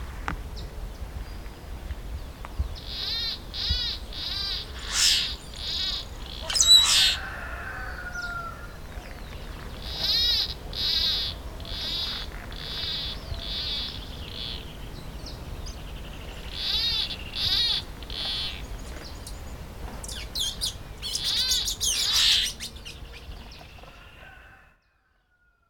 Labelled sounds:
White-tipped Plantcutter (Phytotoma rutila)
- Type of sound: song
- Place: Mina Clavero, Córdoba, Argentina
- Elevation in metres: 900
- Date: 2021-10-10 08:09
- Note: Área rural con parches de montes del bioma del Espinal (Acacia spp, Prosopis spp, Geoffroea decorticans). Caminos adyacentes al "Camino a la Gloria", al oeste del Arroyo de los Sauces